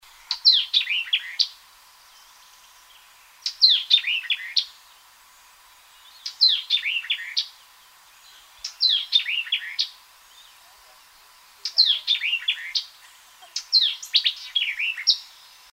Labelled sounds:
White-eyed Vireo (Vireo griseus)
- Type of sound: song
- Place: Cumberland Falls, Whitley County, Kentucky, United States
- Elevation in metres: 280
- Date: 2015-04-24